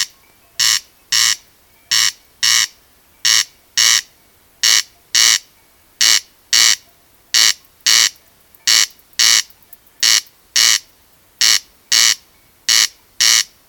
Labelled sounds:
Corn Crake (Crex crex)
- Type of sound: song